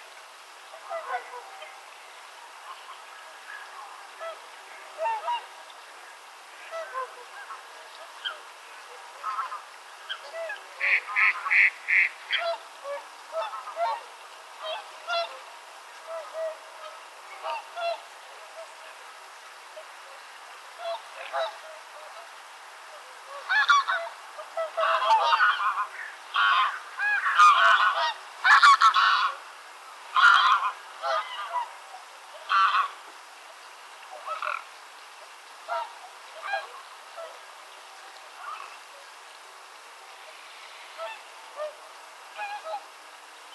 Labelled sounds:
Whooper Swan (Cygnus cygnus)